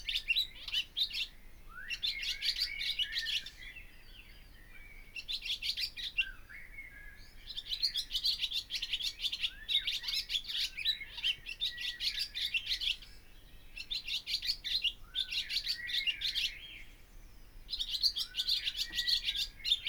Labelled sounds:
Barn Swallow (Hirundo rustica)
- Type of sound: song
- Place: Ryedale District (near Helperthorpe), North Yorkshire, England, United Kingdom
- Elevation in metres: 80
- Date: 2017-06-15 03:40